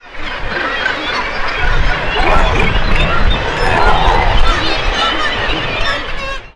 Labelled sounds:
Razorbill (Alca torda)
- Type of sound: call
- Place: Bempton, East Riding of Yorkshire, England, United Kingdom
- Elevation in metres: 40
- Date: 2017-05-21 10:30